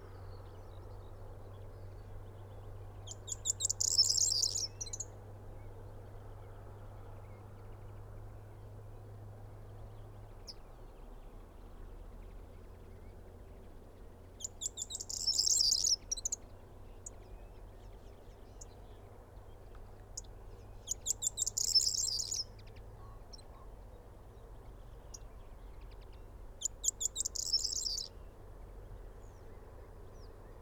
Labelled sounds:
Corn Bunting (Emberiza calandra)